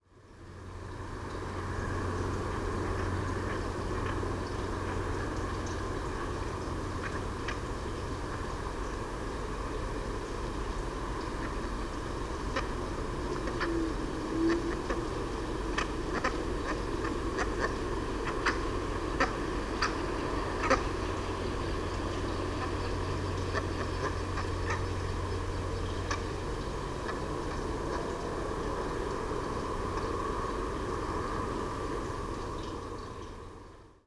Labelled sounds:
Brant Goose (Branta bernicla)
- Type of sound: nocturnal flight call
- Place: Hampden Park, East Sussex, United Kingdom
- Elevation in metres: 20
- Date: 2022-11-13 23:30